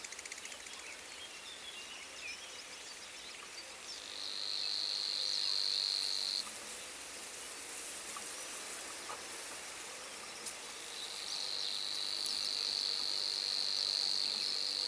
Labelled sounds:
Savi's Warbler (Locustella luscinioides)